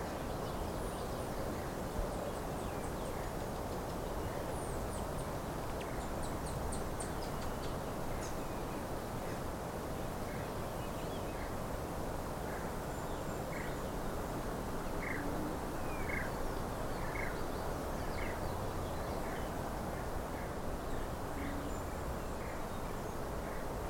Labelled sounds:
Tawny-breasted Tinamou (Nothocercus julius)